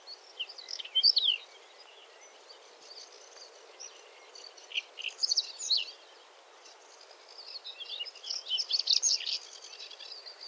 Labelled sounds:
Whinchat (Saxicola rubetra)
- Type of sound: song
- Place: Saltfjärden, Kirkkonummi, Uusimaa, Finland
- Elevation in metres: 0
- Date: 2016-05-15 09:58